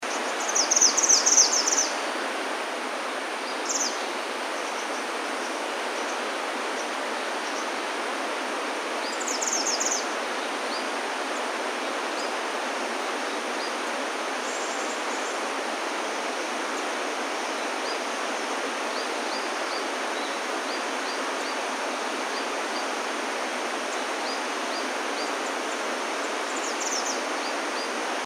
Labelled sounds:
Sunda Minivet (Pericrocotus miniatus)
- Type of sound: song
- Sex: male
- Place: Gunung Halimun National Park, Java, Indonesia
- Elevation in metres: 1000
- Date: 2012-11-03 15:15
- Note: I am fairly confident this is the song rather than just a call. The male was moving off as it sang, in the canopy